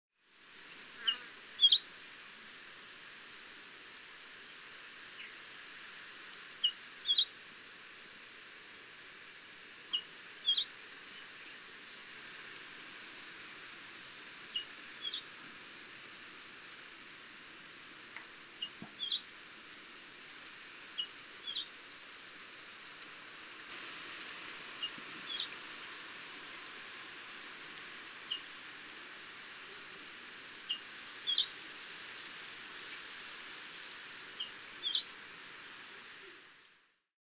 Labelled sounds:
Familiar Chat (Oenanthe familiaris)
- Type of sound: song
- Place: Mutinondo Wilderness area, Northern Province, Zambia
- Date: 2016-09-14 14:00